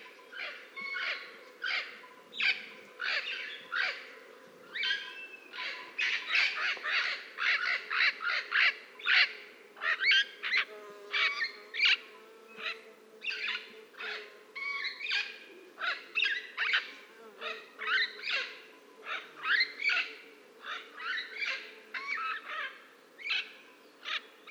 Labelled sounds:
Lilac-crowned Amazon (Amazona finschi)
- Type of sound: call